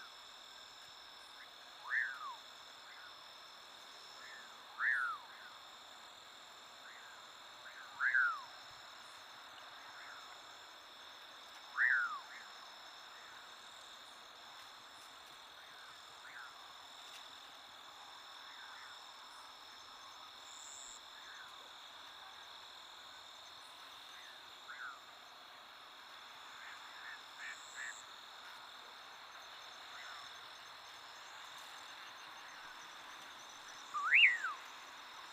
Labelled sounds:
Pauraque (Nyctidromus albicollis)
- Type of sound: song